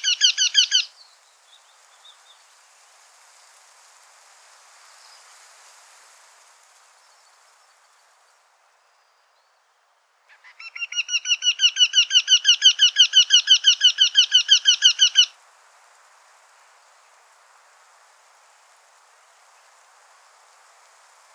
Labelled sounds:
Eurasian Wryneck (Jynx torquilla)
- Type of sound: song